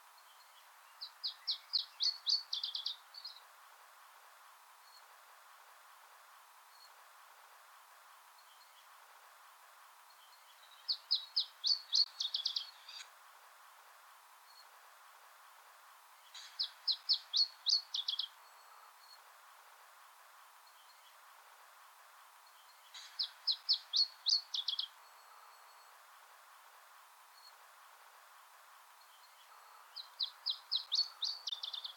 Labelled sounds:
Iberian Chiffchaff (Phylloscopus ibericus)
- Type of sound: song